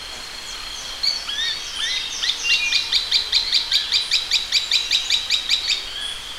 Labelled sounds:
Stripe-breasted Spinetail (Synallaxis cinnamomea)
- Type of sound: song
- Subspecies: aveledoi
- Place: Finca Monteverde at Olinda II, Merida, Venezuela
- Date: 2000-07-26 06:00
- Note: ID certainty 100%. (Archiv. tape 112 side B track 4 seq. C)